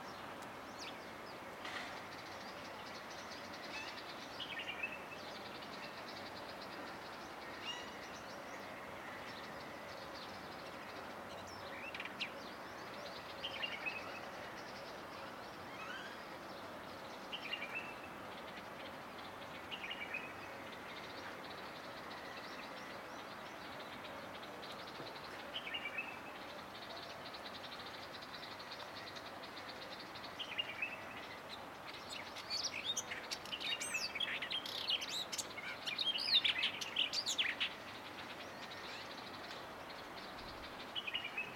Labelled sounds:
Upcher's Warbler (Hippolais languida)
- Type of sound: song